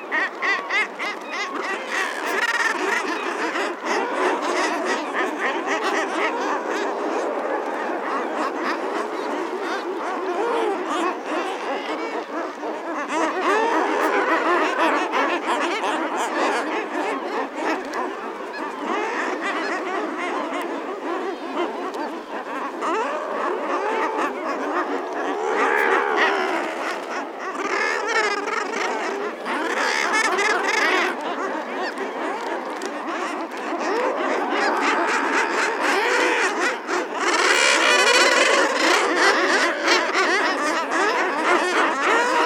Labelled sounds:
Common Murre (Uria aalge)
- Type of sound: call